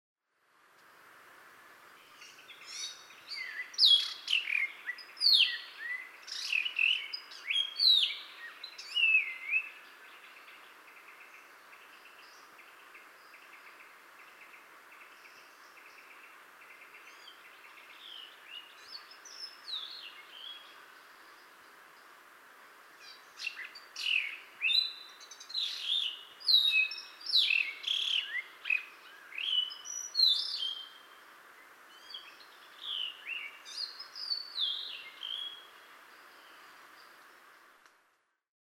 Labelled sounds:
Spot-throat (Modulatrix stictigula)
- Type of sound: song
- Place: Magamba forest reserve, Tanga, Tanzania
- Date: 2019-11-03 06:30